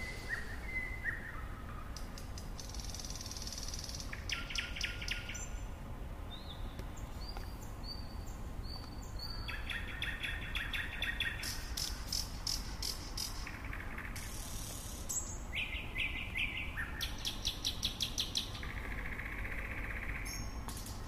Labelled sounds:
Thrush Nightingale (Luscinia luscinia)
- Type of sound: song